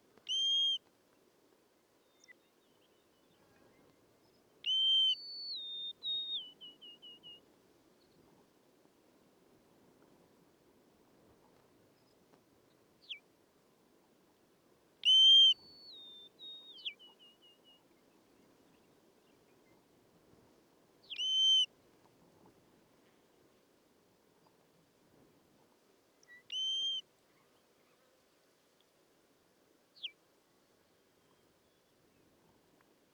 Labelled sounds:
Pacific Golden Plover (Pluvialis fulva)
- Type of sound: song
- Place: Nome, Nome Census Area, Alaska, United States
- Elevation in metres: 0
- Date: 2017-06-09 11:47